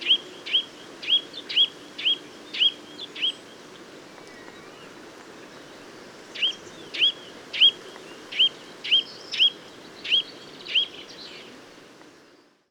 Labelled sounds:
Eurasian Nuthatch (Sitta europaea)